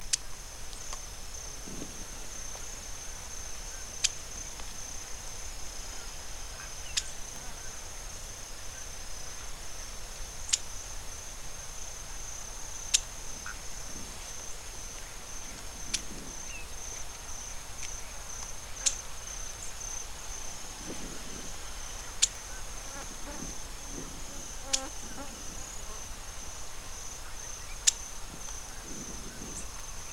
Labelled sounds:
Black-faced Tanager (Schistochlamys melanopis)
- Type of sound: call
- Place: Soldier's Monument area, Bolivar 1200 -, Venezuela
- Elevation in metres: 1250
- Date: 2002-07-25 17:00